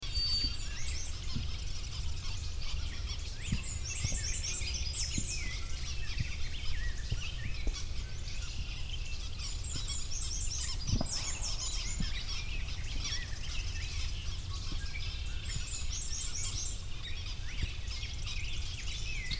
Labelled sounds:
American Yellow Warbler (Setophaga aestiva)
- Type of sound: song
- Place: Wood Buffalo (near Fort McMurray), Division No. 16, Alberta, Canada
- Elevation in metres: 260
- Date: 2013-06-01 04:30